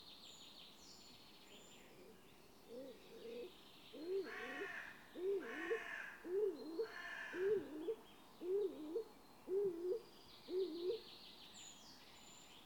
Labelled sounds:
Stock Dove (Columba oenas)
- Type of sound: song
- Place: Hjälstaviken, Uppland, Sweden
- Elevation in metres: 0
- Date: 2015-06-06 04:14
- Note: High up in a tree in the deciduous forest